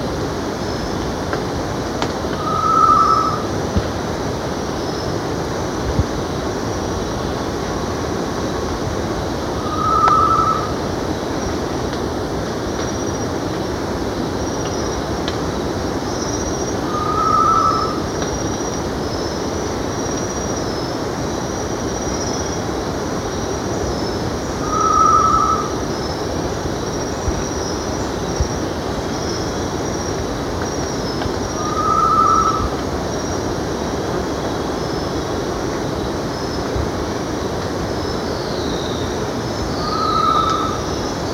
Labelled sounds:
Grey Tinamou (Tinamus tao)
- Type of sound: female song